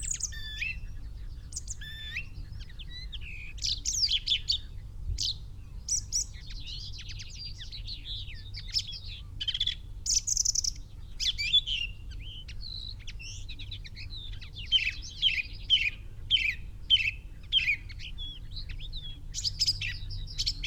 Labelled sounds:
Song Thrush (Turdus philomelos)
- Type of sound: song